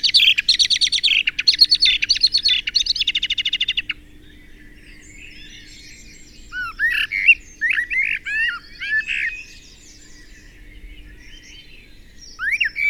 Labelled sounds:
Common Blackbird (Turdus merula)